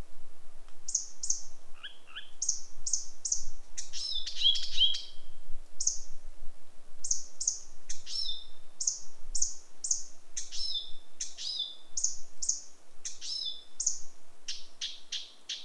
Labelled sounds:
Blyth's Reed Warbler (Acrocephalus dumetorum)